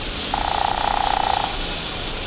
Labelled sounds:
Little Woodpecker (Veniliornis passerinus)
- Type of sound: song
- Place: Noel Kempff Mercado National Park, Flor de Oro, Bolivia
- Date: 2002-12-07 09:50
- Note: Certainty: 90%. Perch height ? m. Distance to mike: 25 m. single drum. Habitat: Evergreen lowland forest, Terra firme forest, Forest edge. Ref: NKM13B534